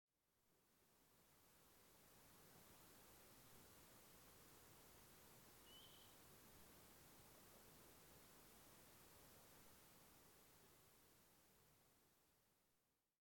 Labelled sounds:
Water Rail (Rallus aquaticus)
- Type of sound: nocturnal flight call
- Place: Rùm, Highland Council, Scotland, United Kingdom
- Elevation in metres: 10
- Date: 2023-08-30 23:58